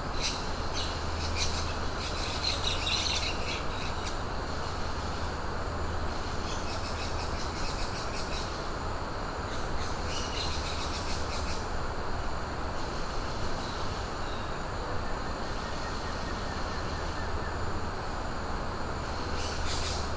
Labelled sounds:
Cobalt-winged Parakeet (Brotogeris cyanoptera)